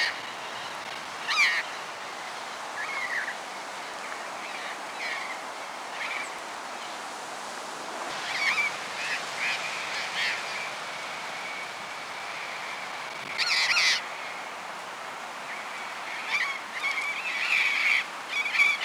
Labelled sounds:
Burrowing Parrot (Cyanoliseus patagonus)